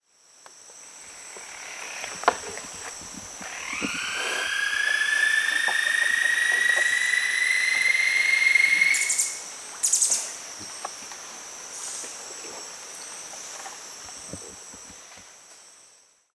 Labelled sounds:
Cinnamon-rumped Foliage-gleaner (Philydor pyrrhodes)
- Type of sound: call, song
- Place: Roura, Crique Saint-Georges, French Guiana
- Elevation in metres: 10
- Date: 2020-05-17 18:00